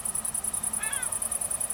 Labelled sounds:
Lesser Black-backed Gull (Larus fuscus)
- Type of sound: flight call
- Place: Carolles, Manche, Normandie, France
- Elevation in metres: 40
- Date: 2021-09-14 12:00